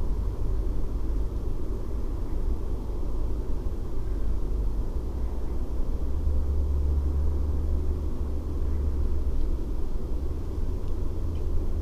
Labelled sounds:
Tawny Owl (Strix aluco)
- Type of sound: song